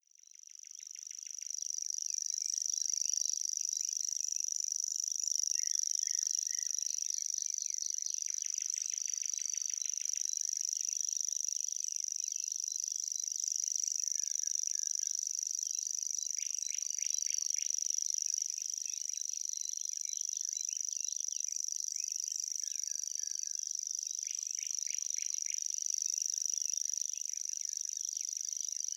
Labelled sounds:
Common Grasshopper Warbler (Locustella naevia)
- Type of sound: song
- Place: Karlstad, Värmlands län, Sweden
- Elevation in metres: 50
- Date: 2020-05-29 03:15